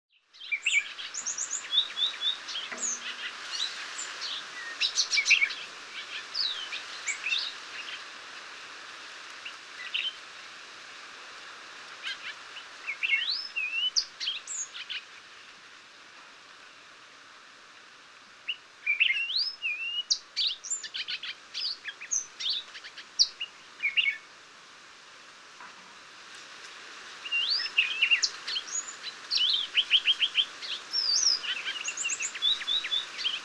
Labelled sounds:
Reichard's Seedeater (Crithagra reichardi)
- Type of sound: song
- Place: Mutinondo Wilderness area, Northern Province, Zambia
- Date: 2016-09-13 10:00